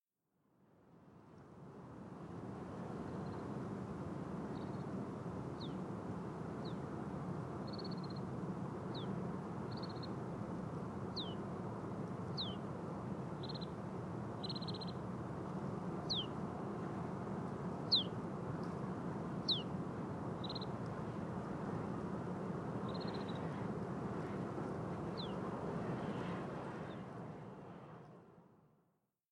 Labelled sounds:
Snow Bunting (Plectrophenax nivalis)
- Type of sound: flight call
- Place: Tory Island, County Donegal, County Donegal, Ireland
- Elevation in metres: 10
- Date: 2021-10-19 08:30